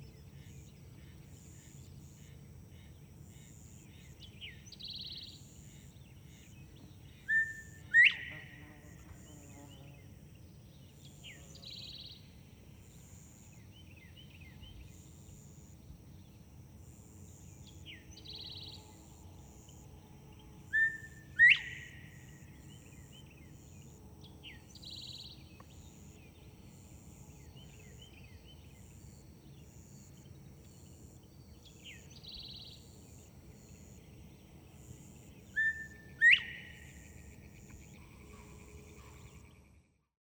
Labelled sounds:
Northern Bobwhite (Colinus virginianus)
- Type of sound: song